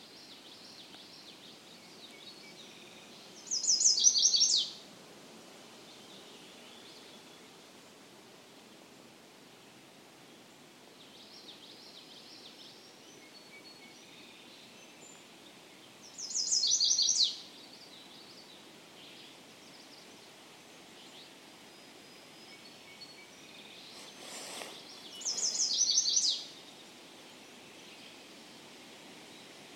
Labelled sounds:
Chestnut-sided Warbler (Setophaga pensylvanica)
- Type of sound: song